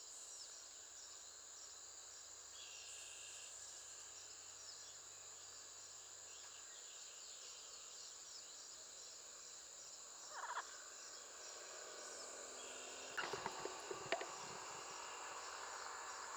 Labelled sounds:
Yellow-headed Amazon (Amazona oratrix)
- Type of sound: call